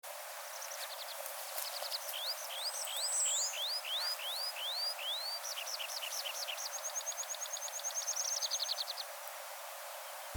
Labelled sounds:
Tree Pipit (Anthus trivialis)
- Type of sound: song
- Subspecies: haringtoni
- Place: Zhualy District, Jambyl Province, Kazakhstan
- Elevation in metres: 2100
- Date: 2014-05-14 07:00